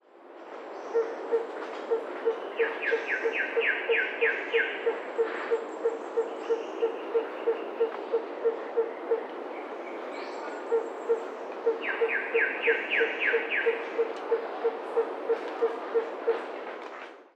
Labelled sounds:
Red-crowned Barbet (Psilopogon rafflesii)
- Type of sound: call
- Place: MacRitchie Forest, Singapore
- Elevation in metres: 50
- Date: 2021-03-16 09:00